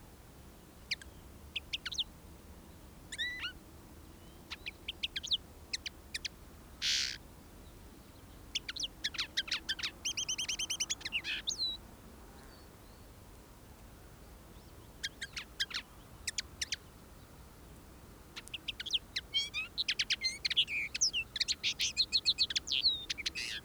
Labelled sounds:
Common Linnet (Linaria cannabina)